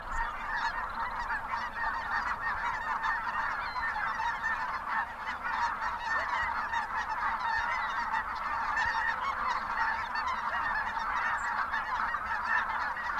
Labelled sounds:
Ross's Goose (Anser rossii)
- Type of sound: call
- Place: Salton Sea, CA, United States
- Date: 2007-02-14 07:15
- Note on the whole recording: ID certainty 100%. (Archiv. tape 500 side A track 29 seq. A)